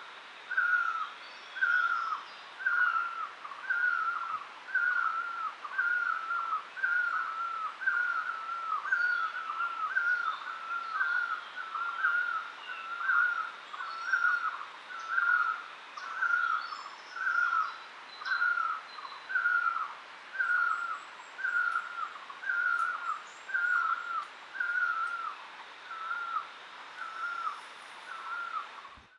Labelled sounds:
Great Barbet (Psilopogon virens)
- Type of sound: song